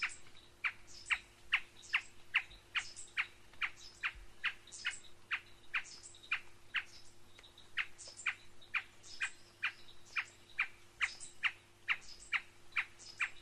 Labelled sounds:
Rufous-vented Tapaculo (Scytalopus femoralis)
- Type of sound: call